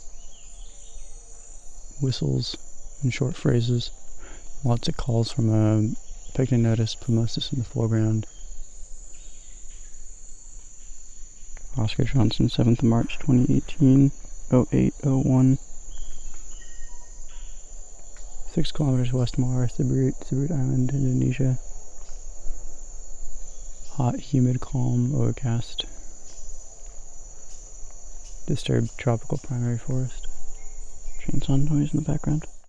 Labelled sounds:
Yellow-rumped Flycatcher (Ficedula zanthopygia)
- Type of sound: song